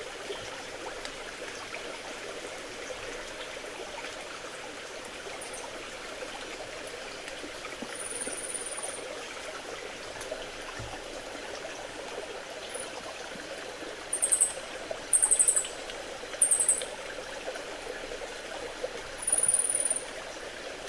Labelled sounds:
Blue-faced Parrotfinch (Erythrura trichroa)
- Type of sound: call